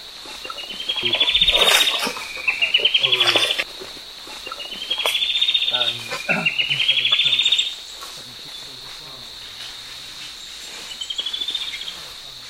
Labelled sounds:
Rufous-fronted Tailorbird (Orthotomus frontalis)
- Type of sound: song
- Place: PICOP, Bislig, Mindanao, Philippines
- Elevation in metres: 160
- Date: 2015-01-24 09:30